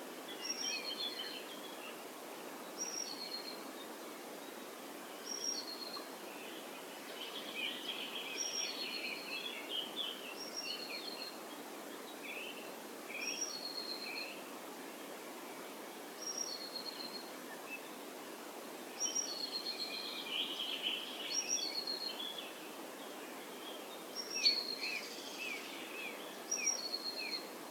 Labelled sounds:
Eurasian Blue Tit (Cyanistes caeruleus)